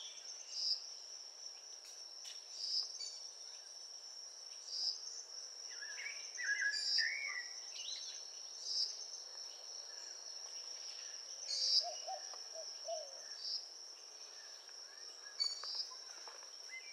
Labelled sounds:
Rufous-backed Thrush (Turdus rufopalliatus)
- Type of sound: song